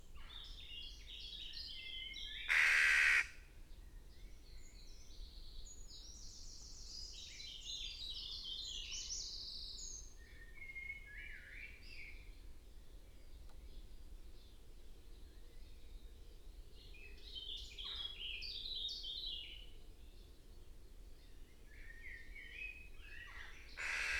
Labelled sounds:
Western Jackdaw (Coloeus monedula)
- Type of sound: call
- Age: juvenile
- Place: Ryedale District (near West Heslerton), North Yorkshire, England, United Kingdom
- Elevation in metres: 160
- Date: 2015-06-10 07:19
- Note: Juvenile jackdaw calls ... not filtered ... parabolic